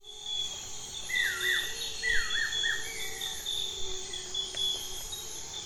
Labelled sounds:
Buff-throated Woodcreeper (Xiphorhynchus guttatus)
- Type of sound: call
- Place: Amazon Refuge, San Juan de Yanayacu, Loreto, Peru
- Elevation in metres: 110
- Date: 2014-10-20 05:44
- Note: A loud call of Xiphorhynchus guttatus is followed by the softer vocalization of interest, which may also be Xiphorhynchus guttatus. On restinga in floodplain forest